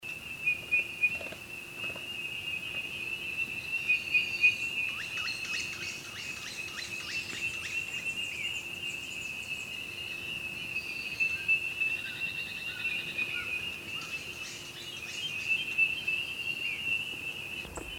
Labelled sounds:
Smoky-brown Woodpecker (Leuconotopicus fumigatus)
- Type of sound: call, chatter call and raspy call, wing flutter
- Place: Magdalena: San Lorenzo ridge, Sierra Nevada de Santa Marta, Colombia
- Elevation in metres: 2400
- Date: 2007-02-13 09:15